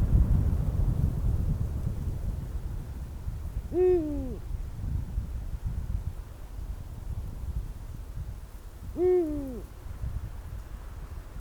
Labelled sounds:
Eurasian Eagle-Owl (Bubo bubo)
- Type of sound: song